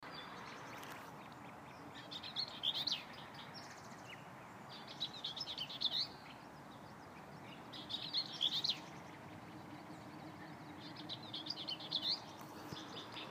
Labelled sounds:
Bell's Vireo (Vireo bellii)
- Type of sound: song
- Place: Corrales, Sandoval County, New Mexico, United States
- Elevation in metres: 1500
- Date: 2014-07-10 08:05